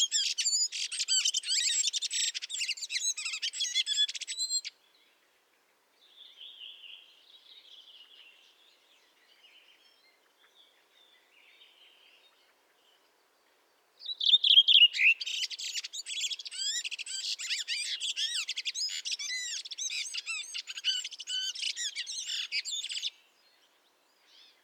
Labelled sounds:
Redwing (Turdus iliacus)